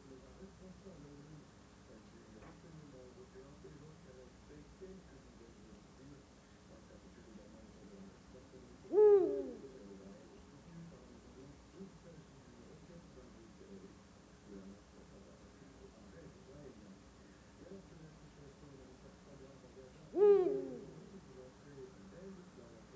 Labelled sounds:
Eurasian Eagle-Owl (Bubo bubo)
- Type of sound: song